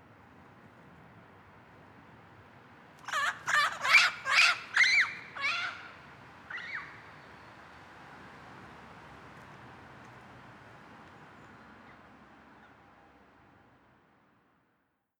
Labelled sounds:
Yellow-headed Amazon (Amazona oratrix)
- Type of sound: call